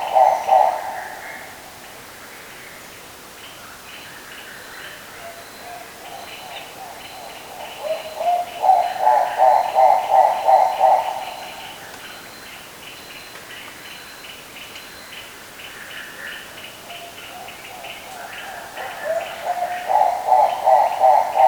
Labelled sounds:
Livingstone's Turaco (Tauraco livingstonii)
- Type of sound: song